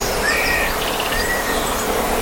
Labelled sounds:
Variable Hawk (Geranoaetus polyosoma)
- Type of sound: flight call
- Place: San Pablo Province, Cajamarca, Peru
- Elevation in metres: 2000
- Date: 2014-05-15 13:00
- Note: Two calls from a bird flying over the ridge well above us